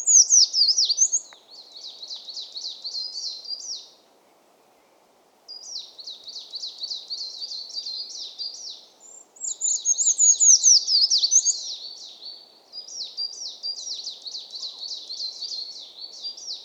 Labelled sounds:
Eurasian Treecreeper (Certhia familiaris)
- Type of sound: song